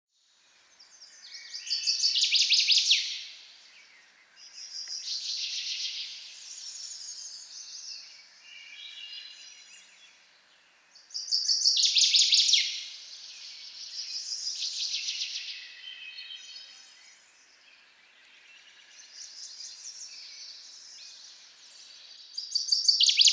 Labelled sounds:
Northern Waterthrush (Parkesia noveboracensis)
- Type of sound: song
- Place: Creamers Field, Fairbanks, Fairbanks North Star, Alaska, United States
- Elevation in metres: 140
- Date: 2016-06-09 09:30